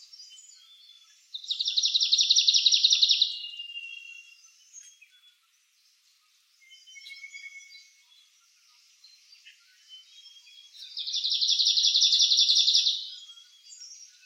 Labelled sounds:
Hume's Treecreeper (Certhia manipurensis)
- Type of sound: song
- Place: Doi Inthanon National Park, Chiang Mai, Thailand
- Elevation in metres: 1600
- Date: 2015-02-23 10:00